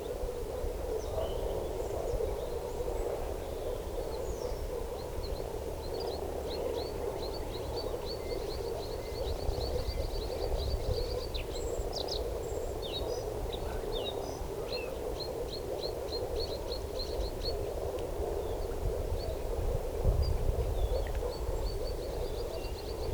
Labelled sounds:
Bluethroat (Luscinia svecica)
- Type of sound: song